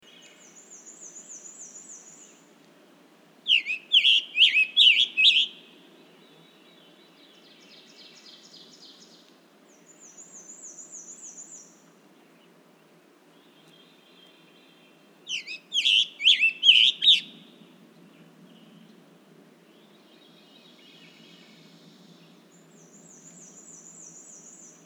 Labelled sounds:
Scarlet Tanager (Piranga olivacea)
- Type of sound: song
- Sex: male
- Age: adult
- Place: Lancy Brook Wetlands Brookline / Mason, Hillsborough County, New Hampshire, United States
- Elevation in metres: 110
- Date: 2019-06-01 10:30